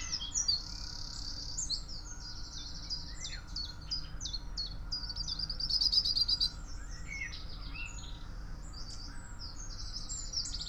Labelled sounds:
Eurasian Wren (Troglodytes troglodytes)
- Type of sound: song